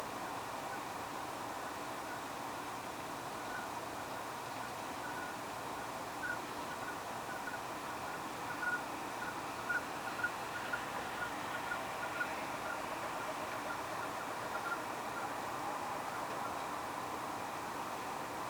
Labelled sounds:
Northern Pintail (Anas acuta)
- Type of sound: nocturnal flight call
- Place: Skanörs södra stadspark, Vellinge Municipality, Skåne län, Sweden
- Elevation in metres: 0
- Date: 2020-10-30 03:45